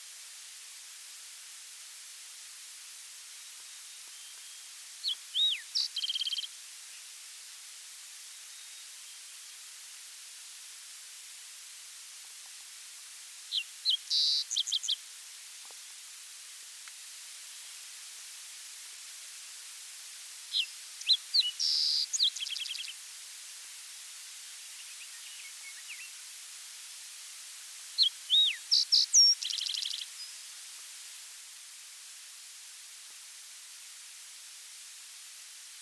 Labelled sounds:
Green-tailed Towhee (Pipilo chlorurus)
- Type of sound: song